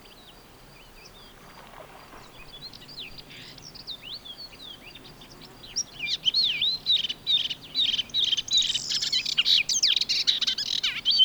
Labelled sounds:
Melodious Warbler (Hippolais polyglotta)
- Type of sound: song